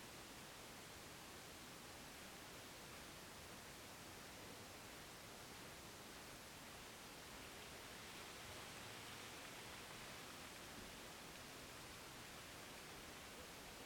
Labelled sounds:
Barred Owl (Strix varia)
- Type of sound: song